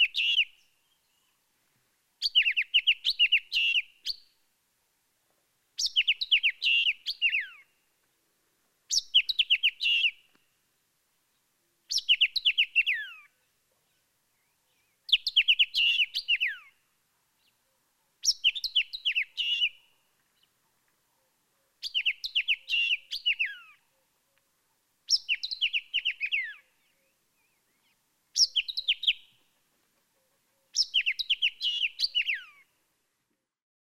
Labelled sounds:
White-browed Scrub Robin (Cercotrichas leucophrys)
- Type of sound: song